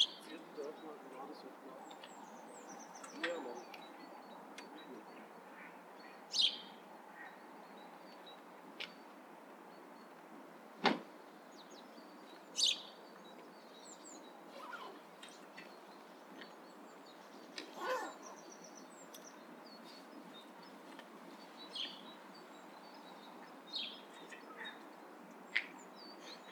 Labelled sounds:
House Sparrow (Passer domesticus)
- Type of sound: call